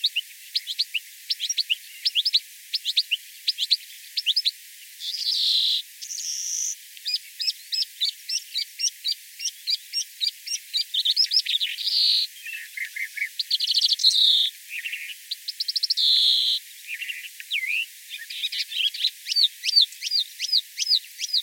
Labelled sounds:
Calandra Lark (Melanocorypha calandra)
- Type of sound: song